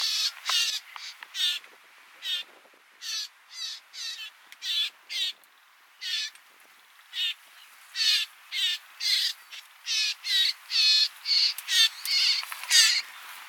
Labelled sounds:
Espanola Mockingbird (Mimus macdonaldi)
- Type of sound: begging call
- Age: juvenile
- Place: Isla Santa María (Floreana) (Cab. en Pto. Velasco Ibarra), San Cristobal, Islas Galápagos, Ecuador
- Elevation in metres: 50
- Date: 2023-06-24 08:00
- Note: Begging calls of single juvenile on Espanola Island. Nota bene: google map does not seem to identify correctly some Galapagos islands. For my entries, I have identified the island on the map, but google map sometimes notes a different island location and island name for Xeno-Canto display